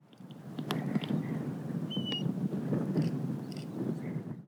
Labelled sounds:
European Golden Plover (Pluvialis apricaria)
- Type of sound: flight call
- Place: Cabranosa, Sagres, Vila do Bispo, Faro, Portugal
- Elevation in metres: 60
- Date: 2022-10-04 15:51